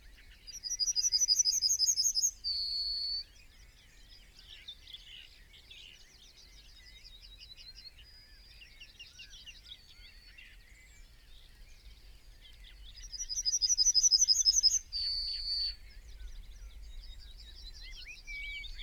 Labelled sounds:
Yellowhammer (Emberiza citrinella)
- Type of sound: song